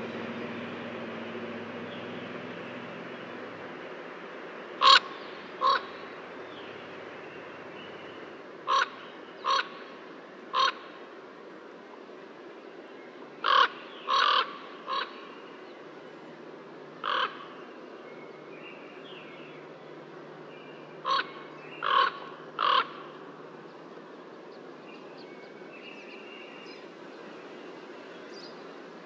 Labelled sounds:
Northern Raven (Corvus corax)
- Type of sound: call